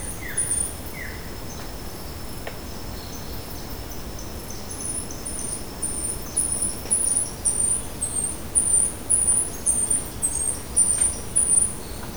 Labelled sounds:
Olive-striped Flycatcher (Mionectes olivaceus)
- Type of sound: song